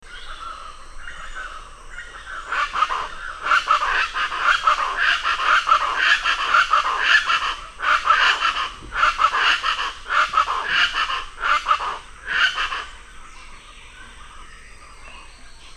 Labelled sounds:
Plain Chachalaca (Ortalis vetula)
- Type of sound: call
- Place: El Cortijo del Lago, Santa Cruz de Yojoa, Departamento de Cortés, Honduras
- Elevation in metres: 650
- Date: 2019-07-07 09:31